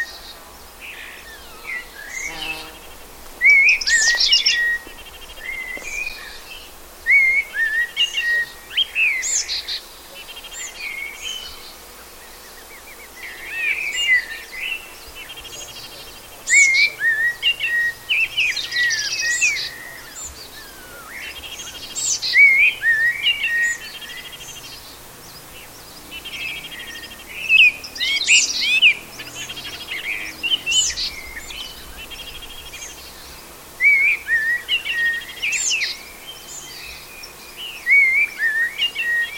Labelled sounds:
Chinese Thrush (Turdus mupinensis)
- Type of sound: song